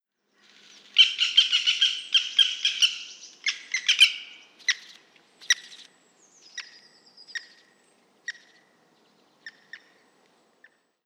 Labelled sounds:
Grey-headed Woodpecker (Picus canus)
- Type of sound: call
- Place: Baggböle, Umeå, Västerbottens län, Sweden
- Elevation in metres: 10
- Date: 2022-02-09 09:00